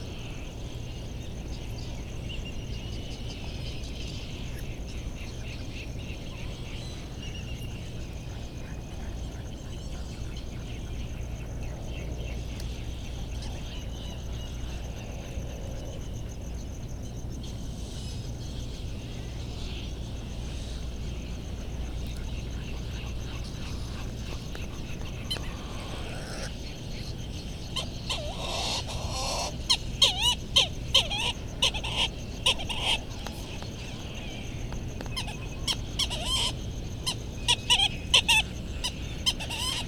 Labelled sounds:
Bonin Petrel (Pterodroma hypoleuca)